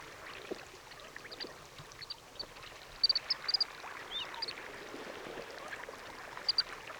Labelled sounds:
Kentish Plover (Charadrius alexandrinus)
- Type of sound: flight call
- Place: Durgun, Khovd, Mongolia
- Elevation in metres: 1200
- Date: 2022-09-03 09:00